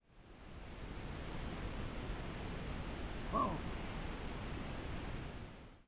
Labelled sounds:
Eurasian Bittern (Botaurus stellaris)
- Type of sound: nocturnal flight call
- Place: Koitjärve, Kuusalu Parish, Harju maakond, Estonia
- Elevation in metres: 90
- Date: 2021-03-26 22:00
- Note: This sounds much lower than most of the other Bittern NFC's, but i can't think of anything else. Editing: LPF NR